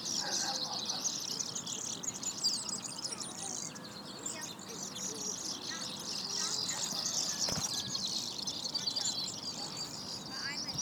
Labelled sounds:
Brewer's Sparrow (Spizella breweri)
- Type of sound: song